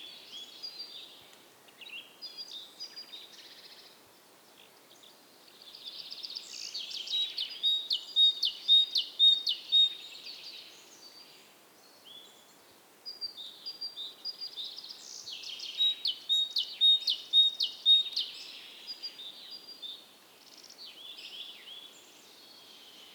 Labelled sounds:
Great Tit (Parus major)
- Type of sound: song